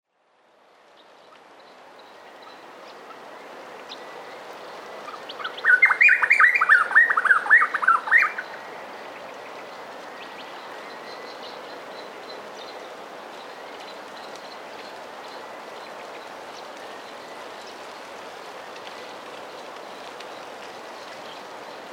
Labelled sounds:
Varied Honeyeater (Gavicalis versicolor)
- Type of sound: song
- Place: Cairns, Queensland, Australia
- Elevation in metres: 0
- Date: 2015-08-10 05:00
- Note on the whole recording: Cairns esplanade